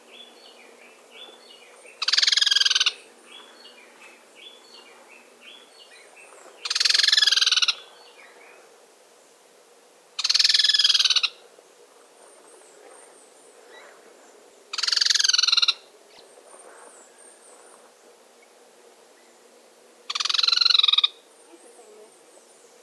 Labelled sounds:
Striped Treehunter (Thripadectes holostictus)
- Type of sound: call